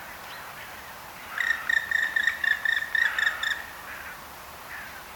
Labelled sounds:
Black Woodpecker (Dryocopus martius)
- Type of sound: call, flight call
- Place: Zagreb, Grad Zagreb, Grad Zagreb, Croatia
- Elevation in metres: 110
- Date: 2023-12-07 12:15